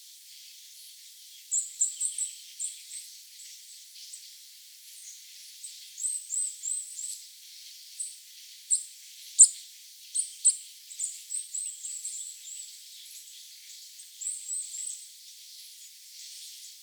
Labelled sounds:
Eurasian Nuthatch (Sitta europaea)
- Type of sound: begging call, call, high-pitched calls
- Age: juvenile
- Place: Valleraugue, Gard, Occitanie, France
- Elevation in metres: 1100
- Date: 2017-07-15 17:00